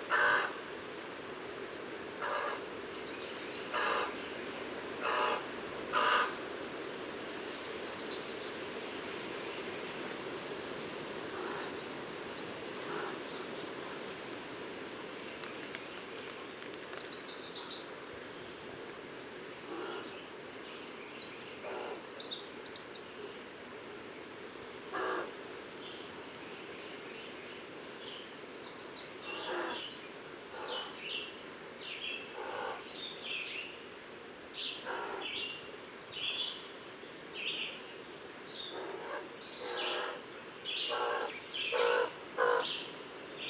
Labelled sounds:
Northern Raven (Corvus corax)